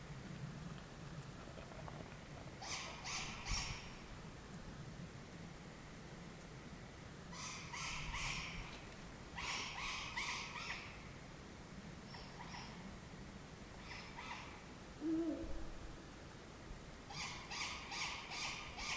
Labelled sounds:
Ural Owl (Strix uralensis)
- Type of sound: call
- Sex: male
- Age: juvenile
- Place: Krajcy, Liepieĺski rajon, Viciebskaja voblasć, Belarus
- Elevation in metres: 170
- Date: 2016-06-23 23:30
- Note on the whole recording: Birds stressed. The playback for the nightjar (monitoring) scared young bird of S. uralensis. Parents arrived at his call. The border between wet pine wood and moor